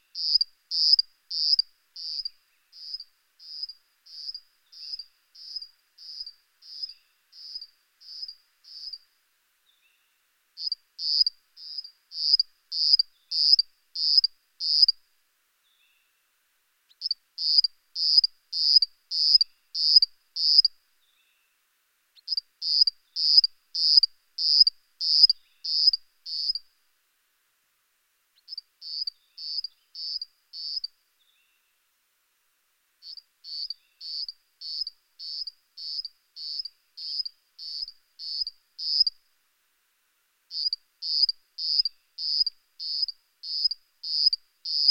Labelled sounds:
Russet Bush Warbler (Locustella mandelli)
- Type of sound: song